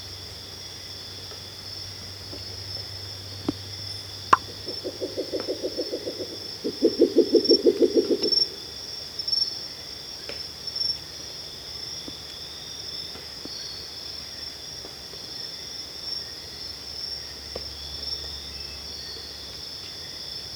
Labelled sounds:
Spectacled Owl (Pulsatrix perspicillata)